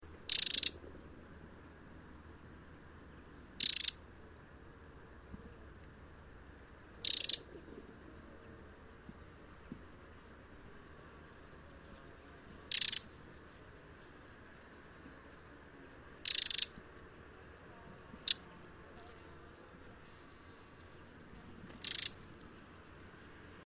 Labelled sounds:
Eurasian Wren (Troglodytes troglodytes)
- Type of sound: call
- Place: Can Maçana-PN Montserrat, Spain
- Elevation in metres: 700
- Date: 2016-10-27 13:30